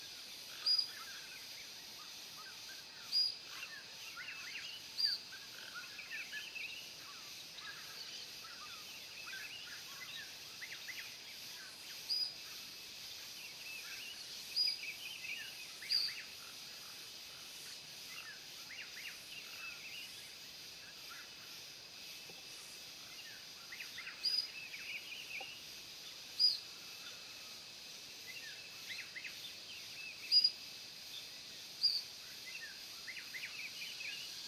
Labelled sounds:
Yellow-olive Flatbill (Tolmomyias sulphurescens)
- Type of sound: call
- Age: adult
- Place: Taquaral de Goiás, Taquaral de Goiás, Goiás, Brazil
- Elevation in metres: 750
- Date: 2023-10-01 5:51
- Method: in the hand